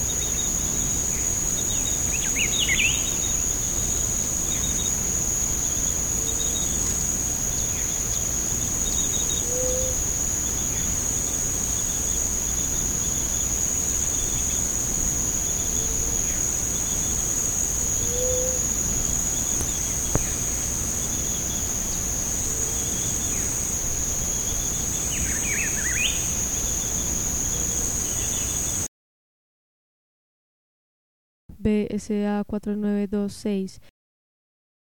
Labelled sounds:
Rufous-browed Peppershrike (Cyclarhis gujanensis)